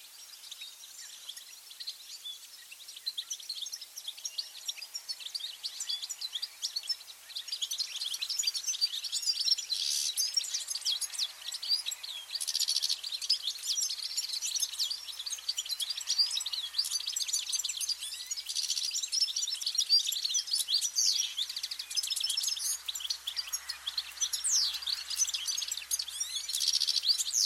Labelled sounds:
European Goldfinch (Carduelis carduelis)